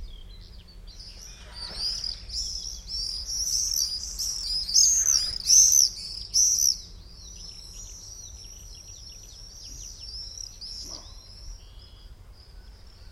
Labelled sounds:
Common Swift (Apus apus)
- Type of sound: song